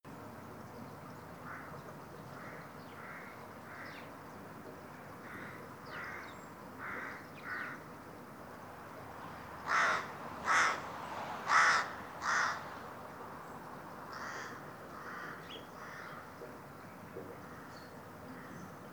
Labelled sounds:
Rook (Corvus frugilegus)
- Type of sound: call
- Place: Ten Boer, Ten Boer, Groningen, Netherlands
- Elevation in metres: 0
- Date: 2016-11-06 08:32
- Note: flying bird approaching the microphone